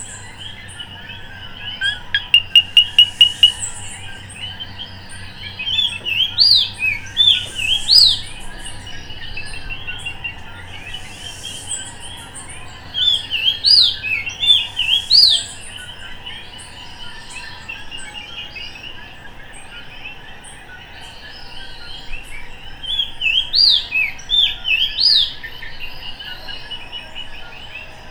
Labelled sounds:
Puerto Rican Oriole (Icterus portoricensis)
- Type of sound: song
- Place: Ceiba Country Inn, Ceiba, Saco, Puerto Rico
- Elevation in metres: 150
- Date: 2014-03-07 06:28
- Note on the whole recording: Bird singing primary song, similar to XC173461, in wooded area behind the lodge, unseen. Habitat is humid tropical forest surrounding sparse residential area in foothills